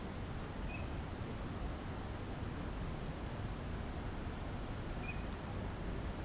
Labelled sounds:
Eurasian Teal (Anas crecca)
- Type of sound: call
- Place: Laulasmaa, Lääne-Harju Rural Municipality, Harju maakond, Estonia
- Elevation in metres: 30
- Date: 2019-09-03 22:06